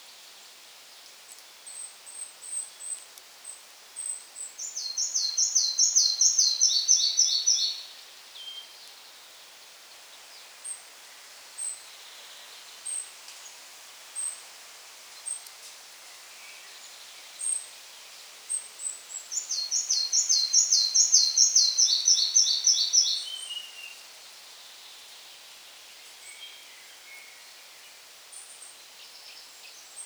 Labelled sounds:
Red-breasted Flycatcher (Ficedula parva)
- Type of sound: song